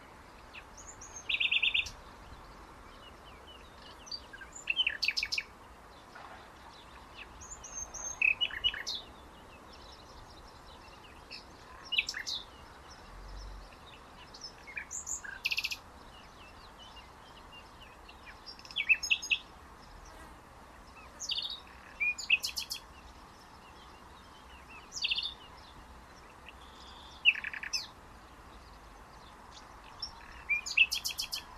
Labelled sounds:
Common Nightingale (Luscinia megarhynchos)
- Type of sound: song